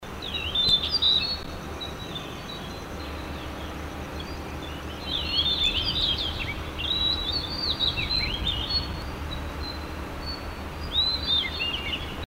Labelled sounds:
Blue Rock Thrush (Monticola solitarius)
- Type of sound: song
- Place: Titop Island, Cat Hai District, Hai Phong, Vietnam
- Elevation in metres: 10
- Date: 2013-04-28 06:00
- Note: Bird not seen but several were seen amongst the limestone karsts protruding from the water around us. I recorded this from our boat